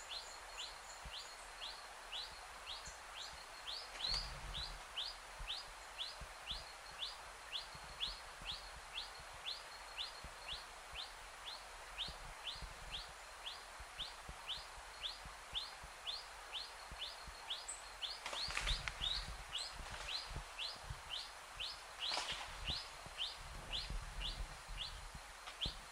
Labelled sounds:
Sickle-winged Guan (Chamaepetes goudotii)
- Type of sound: alarm call